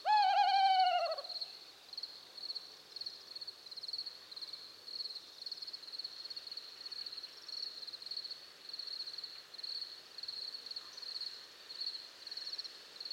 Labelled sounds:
Tawny Owl (Strix aluco)
- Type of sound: song